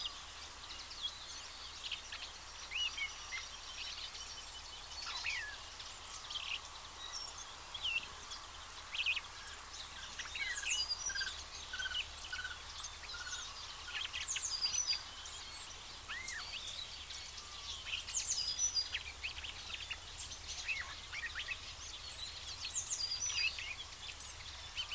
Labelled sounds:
Common Linnet (Linaria cannabina)